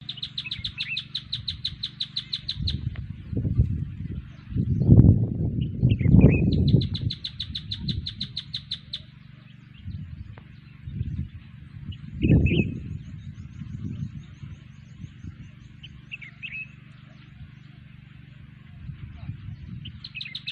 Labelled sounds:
Grey-headed Kingfisher (Halcyon leucocephala)
- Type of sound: call
- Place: Mandegee farm, oloitoktok, Kenya
- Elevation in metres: 1500
- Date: 2020-09-29 10:04